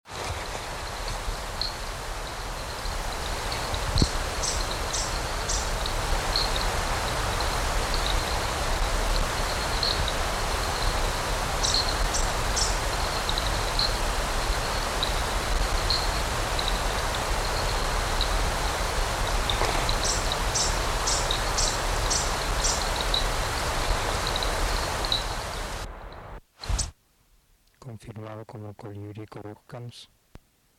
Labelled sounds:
Sparkling Violetear (Colibri coruscans)
- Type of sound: call
- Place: Área La Ceja/Toche, Hacienda la Carbonera, Colombia
- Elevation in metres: 2800
- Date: 1998-06-08